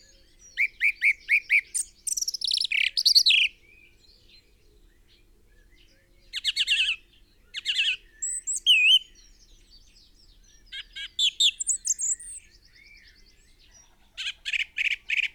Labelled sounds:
Song Thrush (Turdus philomelos)
- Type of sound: song